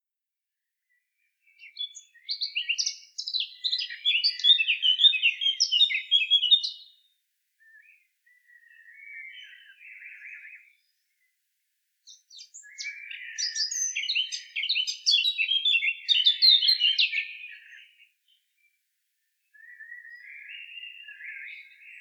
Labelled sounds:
Eurasian Blackcap (Sylvia atricapilla)
- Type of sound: song
- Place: Essen-Werden, Ruhrgebiet, Nordrhein-Westfalen, Germany
- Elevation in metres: 100
- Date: 2016-07-22 04:58